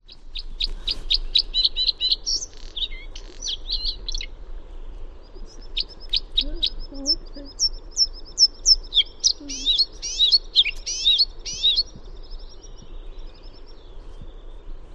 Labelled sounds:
Bluethroat (Luscinia svecica)
- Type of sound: song
- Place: Luspebryggan, Jokkmokk Municipality, Norrbottens län, Sweden
- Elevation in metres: 380
- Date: 2020-06-13 07:30